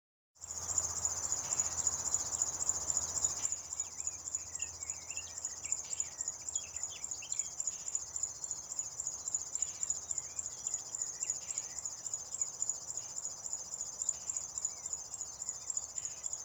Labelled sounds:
River Warbler (Locustella fluviatilis)
- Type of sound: song
- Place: Ås, Akershus, Norway
- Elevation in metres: 30
- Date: 2017-06-07 20:30